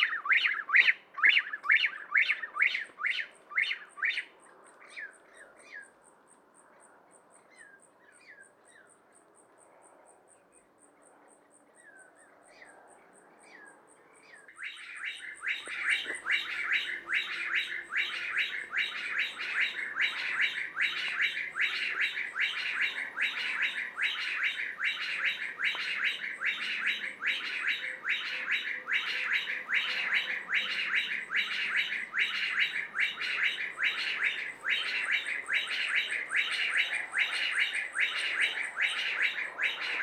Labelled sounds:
Stone Partridge (Ptilopachus petrosus)
- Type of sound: song